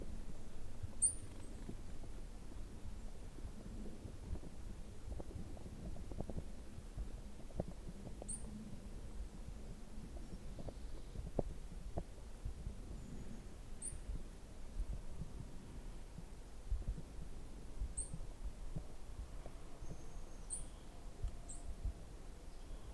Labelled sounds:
Eurasian Nuthatch (Sitta europaea)
- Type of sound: call
- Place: Arrondissement de Quimper (near Scaër), Finistere, Brittany, France
- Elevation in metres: 170
- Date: 2023-01-29 10:25